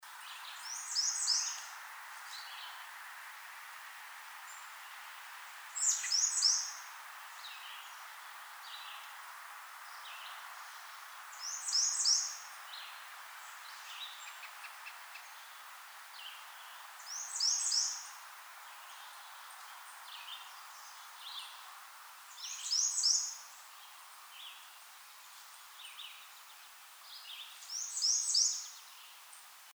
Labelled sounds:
American Redstart (Setophaga ruticilla)
- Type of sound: song
- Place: Bald Mountain Park, North RA, Oakland County, MI, United States
- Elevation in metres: 280
- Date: 2016-07-03 09:00